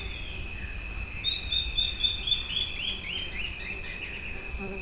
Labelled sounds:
Southern Chestnut-tailed Antbird (Sciaphylax hemimelaena)
- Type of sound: song
- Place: CICRA, PE, Peru
- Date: 2007-12-05 06:00